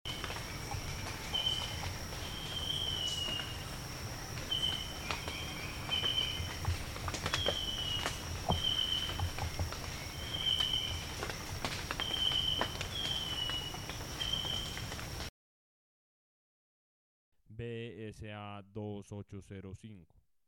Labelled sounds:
Collared Gnatwren (Microbates collaris)
- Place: PNN Chiribiquete, cuñaré, Colombia
- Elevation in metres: 350
- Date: 2000-01-11